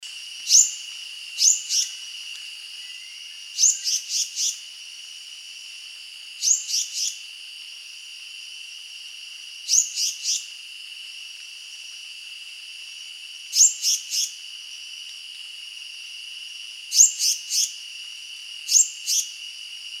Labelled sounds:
Black-naped Monarch (Hypothymis azurea)
- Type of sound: call, song
- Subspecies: consobrina
- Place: Teupah Selatan, Kabupaten Simeulue, Aceh, Indonesia
- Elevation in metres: 60
- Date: 2019-09-01 06:15